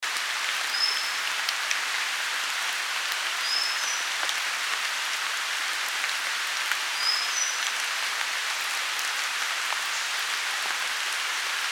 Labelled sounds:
Chestnut-naped Forktail (Enicurus ruficapillus)
- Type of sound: call
- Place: Kubah National Park, entrance road, Sarawak, Malaysia
- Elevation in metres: 240
- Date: 2014-02-17 07:44
- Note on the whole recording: Feeding alongside the road, during rain. Same individual as XC170305, XC170306, calling from the ground